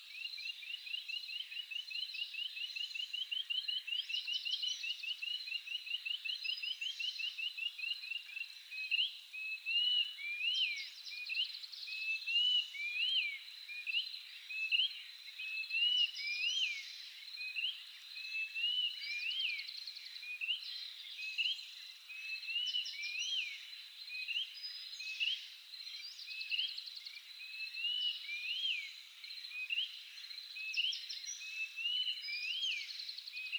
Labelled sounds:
Greater Pewee (Contopus pertinax)
- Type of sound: dawn song